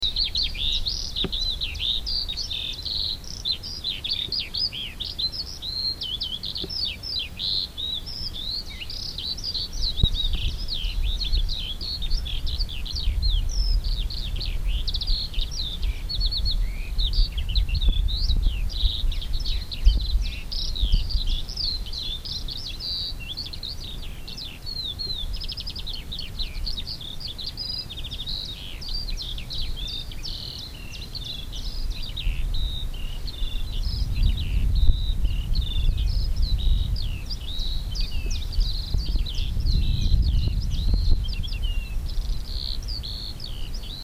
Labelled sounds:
Eurasian Skylark (Alauda arvensis)
- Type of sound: song
- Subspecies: arvensis
- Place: Parentis-en-Born, Landes forest, Aquitaine, France
- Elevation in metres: 40
- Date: 2014-04-14 10:00
- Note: Song coming from gorses. Maybe two birds. Wide area with small pines trees and gorses close to cultivated fields